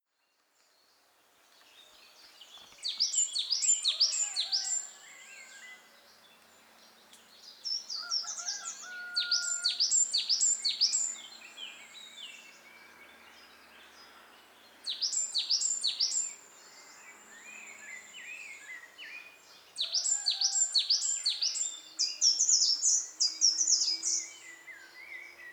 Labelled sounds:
Coal Tit (Periparus ater)
- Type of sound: song
- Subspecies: ledouci
- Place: Ain Draham, Jendouba, Tunisia
- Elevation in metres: 650
- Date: 2015-05-12 07:30